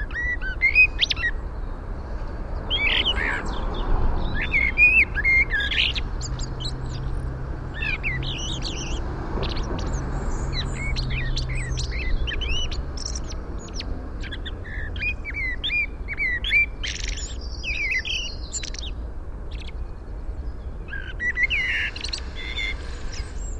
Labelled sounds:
Common Blackbird (Turdus merula)